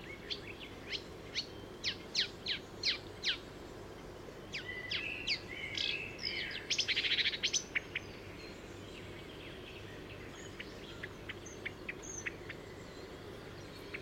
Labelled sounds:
Marsh Warbler (Acrocephalus palustris)
- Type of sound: song